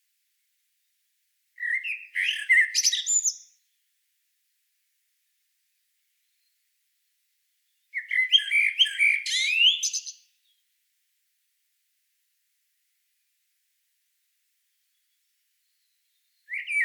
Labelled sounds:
Common Blackbird (Turdus merula)
- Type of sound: song